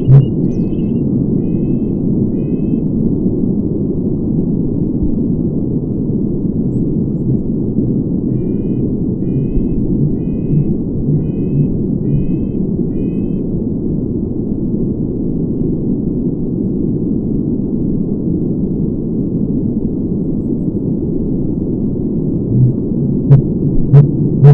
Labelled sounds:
Sooty Grouse (Dendragapus fuliginosus)
- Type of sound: song